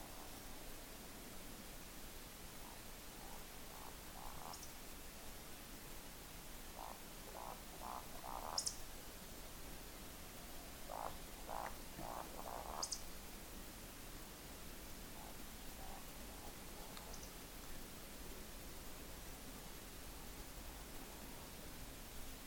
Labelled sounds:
Eurasian Woodcock (Scolopax rusticola)
- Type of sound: flight call
- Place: Ireland (near Knocks West), Limerick, County Limerick, Ireland
- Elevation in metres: 360
- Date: 2021-05-07 23:00